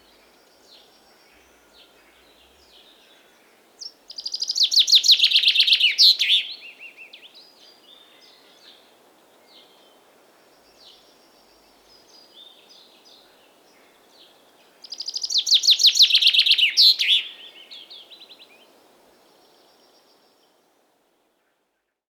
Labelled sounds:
Common Chaffinch (Fringilla coelebs)
- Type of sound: song